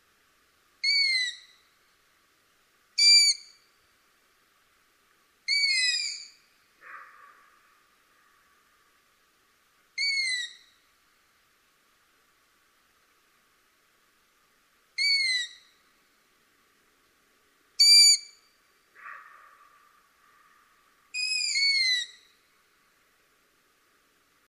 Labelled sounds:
Long-eared Owl (Asio otus)
- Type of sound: calls from juvenile